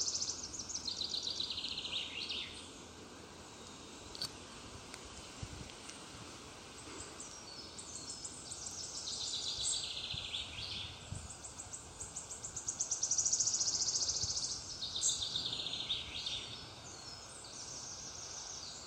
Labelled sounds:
Wood Warbler (Phylloscopus sibilatrix)
- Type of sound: song